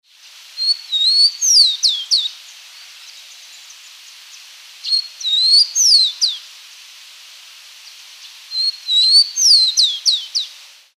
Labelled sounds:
Rufous-collared Sparrow (Zonotrichia capensis)
- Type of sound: song
- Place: Calilegua NP, Jujuy, Argentina